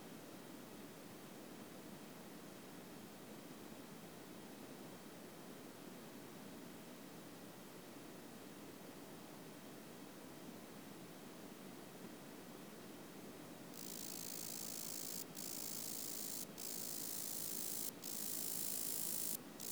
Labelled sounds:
Anelytra fastigata
- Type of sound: calling song